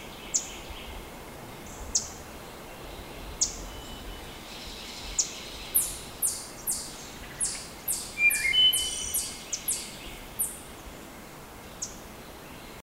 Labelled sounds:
Wood Thrush (Hylocichla mustelina)
- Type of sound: song